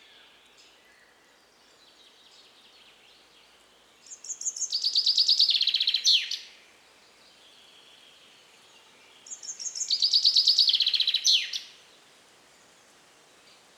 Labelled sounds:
Common Chaffinch (Fringilla coelebs)
- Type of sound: song